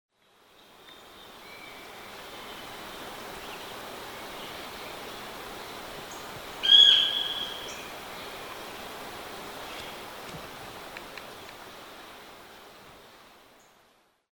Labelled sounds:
Golden-olive Woodpecker (Colaptes rubiginosus)
- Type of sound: call
- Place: Montecristo National Park, El Salvador
- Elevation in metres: 1850
- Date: 2006-12-15